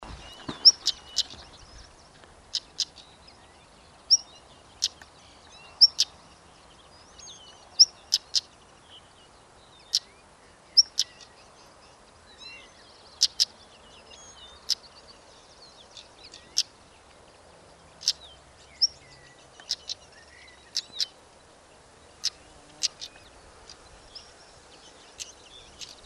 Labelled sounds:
European Stonechat (Saxicola rubicola)
- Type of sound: alarm call, call
- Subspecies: hibernans
- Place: Ashdown Forest, Sussex, United Kingdom
- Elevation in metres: 220
- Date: 2014-06-21 09:30
- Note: Alarm calls from a male, a female present in the background. Recorded from a path near the nest site